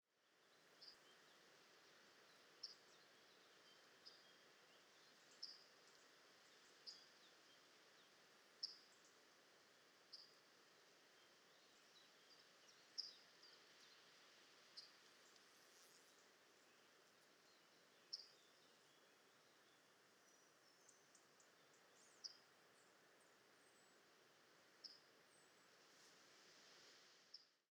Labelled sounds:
Yellowhammer (Emberiza citrinella)
- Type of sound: call
- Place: Arrondissement de Louhans (near Fretterans), Saône-et-Loire, Bourgogne-Franche-Comté, France
- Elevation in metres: 180
- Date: 2023-04-04 11:30